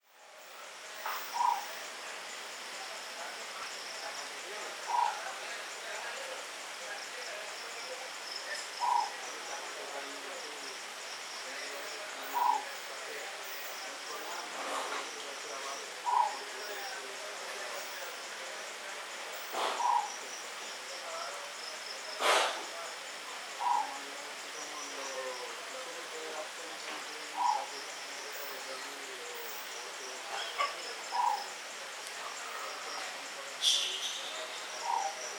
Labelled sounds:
Oriental Scops Owl (Otus sunia)
- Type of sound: song
- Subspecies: modestus
- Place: South Andaman, Andaman and Nicobar Islands, India
- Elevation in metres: 0
- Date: 2022-12-17 07:30